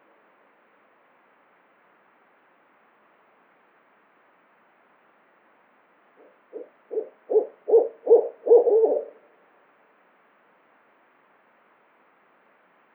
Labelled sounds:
Barred Owl (Strix varia)
- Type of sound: song